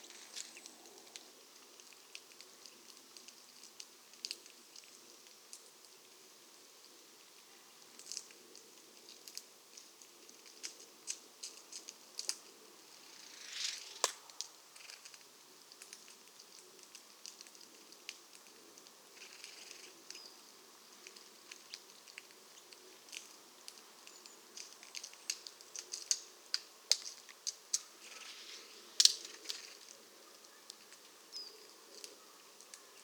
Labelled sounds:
Red Crossbill (Loxia curvirostra)